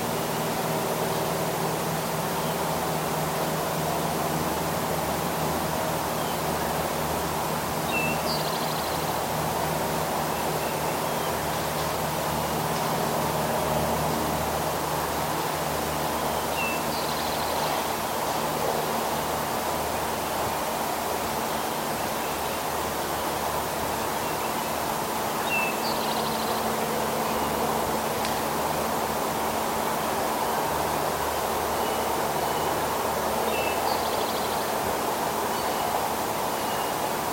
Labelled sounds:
Eastern Towhee (Pipilo erythrophthalmus)
- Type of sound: song